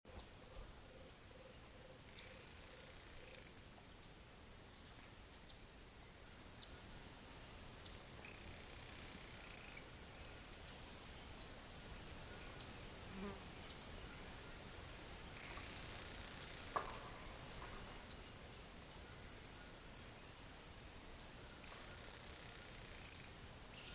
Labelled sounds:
Golden-crowned Spadebill (Platyrinchus coronatus)